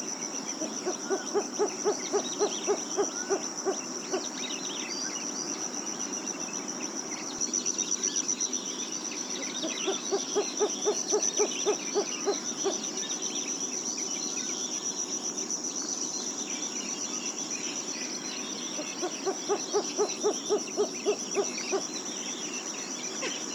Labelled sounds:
Cinnamon Bittern (Ixobrychus cinnamomeus)
- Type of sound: song